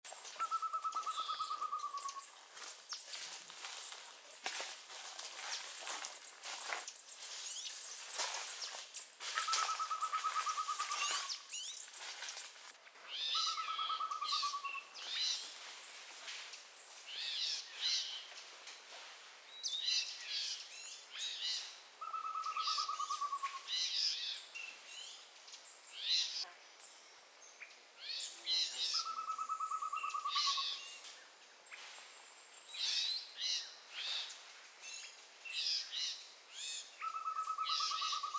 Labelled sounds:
Amazonian Pygmy Owl (Glaucidium hardyi)
- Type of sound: song
- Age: adult
- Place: Sadiri Lodge, Bolivia
- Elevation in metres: 900
- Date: 2023-11-06 09:44
- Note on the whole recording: not seen; interval shortened at 0:13; in response to playback